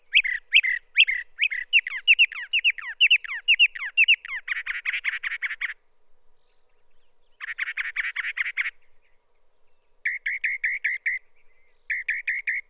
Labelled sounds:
Northern Mockingbird (Mimus polyglottos)
- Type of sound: song
- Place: Stateline Road, Rodeo, New Mexico, United States
- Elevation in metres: 1260
- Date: 2008-07-13 08:01